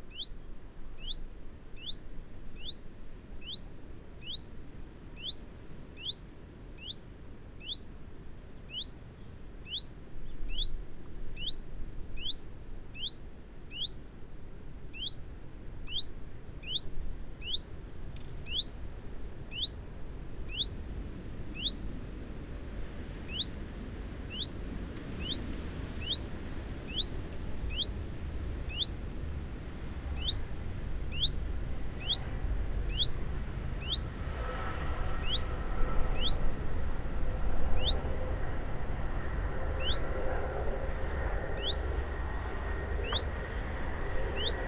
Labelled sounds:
Common Chiffchaff (Phylloscopus collybita)
- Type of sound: call